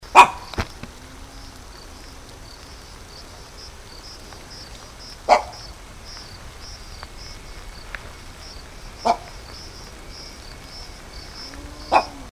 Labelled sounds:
Bare-throated Tiger Heron (Tigrisoma mexicanum)
- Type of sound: alarm call
- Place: Palo Verde National Park, Bagaces, Guanacaste, Costa Rica
- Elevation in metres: 10
- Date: 2014-05-10 05:30